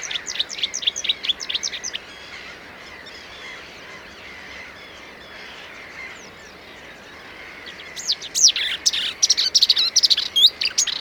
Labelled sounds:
Marsh Warbler (Acrocephalus palustris)
- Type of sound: song